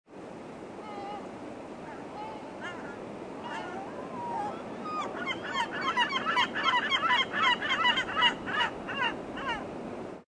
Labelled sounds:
Yellow-legged Gull (Larus michahellis)
- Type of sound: song
- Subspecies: atlantis
- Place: Montaña Clara, Lanzarote, Las Palmas, Canary Islands, Spain
- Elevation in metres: 200
- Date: 2019-12-29 04:00